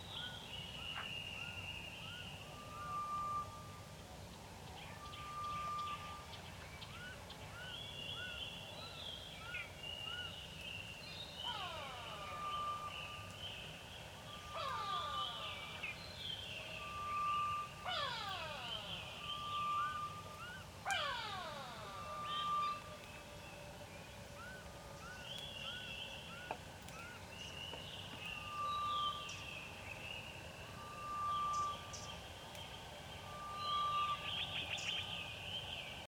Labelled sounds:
Grey-headed Bushshrike (Malaconotus blanchoti)
- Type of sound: call